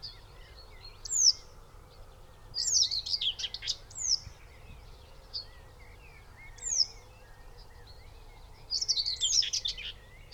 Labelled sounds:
Western Yellow Wagtail (Motacilla flava)